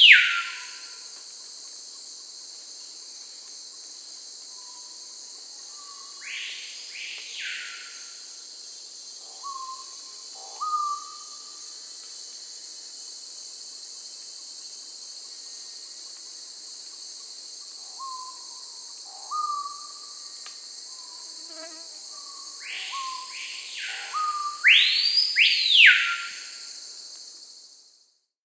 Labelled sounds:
Screaming Piha (Lipaugus vociferans)
- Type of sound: song